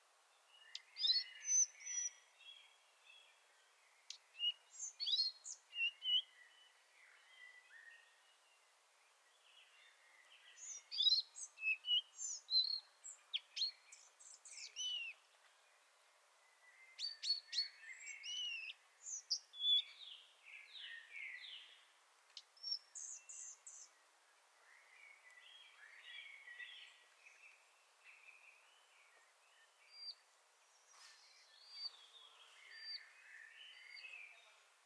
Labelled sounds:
Collared Flycatcher (Ficedula albicollis)
- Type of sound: song
- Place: Dagghagen, Gotland, Sweden
- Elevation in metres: 30
- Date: 2015-05-24 17:34